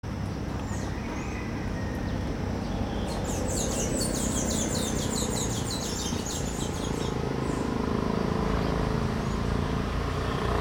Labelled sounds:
Blue-grey Tanager (Thraupis episcopus)
- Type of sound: song
- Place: Arenal Observatory Lodge, Fortuna, Costa Rica
- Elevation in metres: 260
- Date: 2017-01-14 06:30